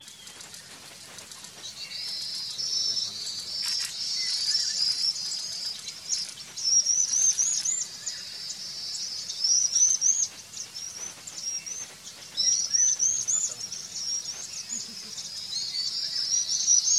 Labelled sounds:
Black-throated Parrotbill (Suthora nipalensis)
- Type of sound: alarm call, call, song
- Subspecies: humii
- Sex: female, male
- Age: adult
- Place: Senchal WLS- Tiger Hill, Darjeeling, West Bengal, India
- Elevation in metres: 2600
- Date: 2022-05-07 06:45
- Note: A considerable flock, around 44 individuals were seen flying around the bamboos. Also seen collecting nesting materials